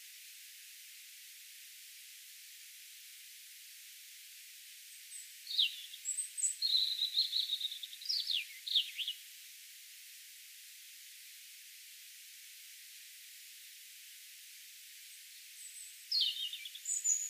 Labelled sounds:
European Robin (Erithacus rubecula)
- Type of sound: song